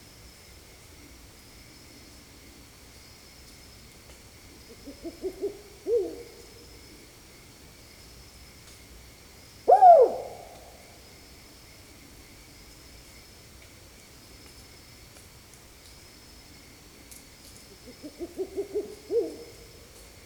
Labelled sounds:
Black-banded Owl (Strix huhula)